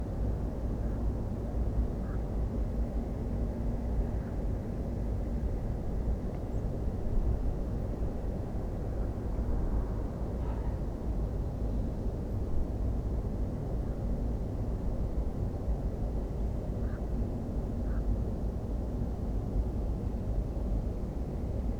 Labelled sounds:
Little Egret (Egretta garzetta)
- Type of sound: nocturnal flight call
- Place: Tarnos, Landes, Nouvelle-Aquitaine, France
- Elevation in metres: 40
- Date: 2020-09-11 01:24